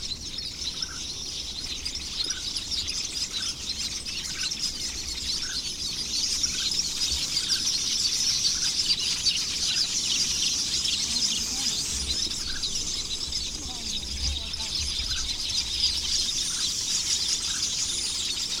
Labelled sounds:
Vieillot's Black Weaver (Ploceus nigerrimus)
- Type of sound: song
- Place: Elmina, Komenda, Central, Ghana
- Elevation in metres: 0
- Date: 2001-01-14 07:30
- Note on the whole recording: No modification, no exact coordinates (in Elmina, near the salt lakes). A colony of mainly Ploceus nigerrimus, mixed with somewhat fewer Ploceus cucullatus